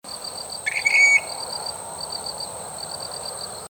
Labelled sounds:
Clark's Grebe (Aechmophorus clarkii)
- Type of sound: song
- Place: Pahranagat National Wildlife Refuge, Lincoln County, Nevada, United States
- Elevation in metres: 1000
- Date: 2018-05-23 09:30
- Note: About 150ft away on lake near edge of marsh. Same individual as XC418569